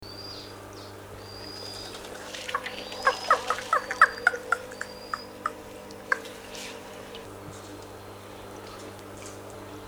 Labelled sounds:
Reed Cormorant (Microcarbo africanus)
- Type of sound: call
- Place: Lake Awassa, Ethiopia
- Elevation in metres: 1700
- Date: 2015-11-05 11:20